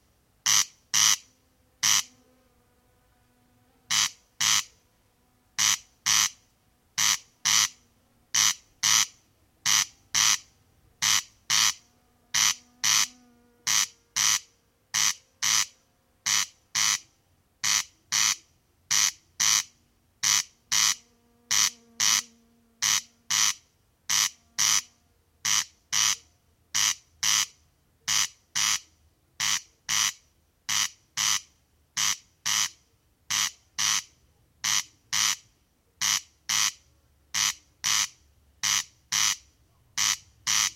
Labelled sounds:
Corn Crake (Crex crex)
- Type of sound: song